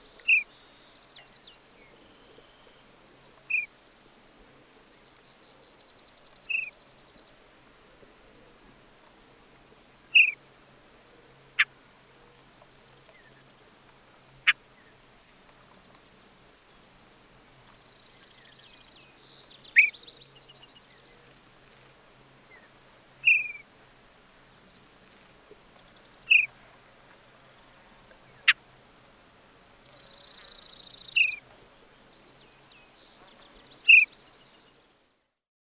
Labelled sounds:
Sage Thrasher (Oreoscoptes montanus)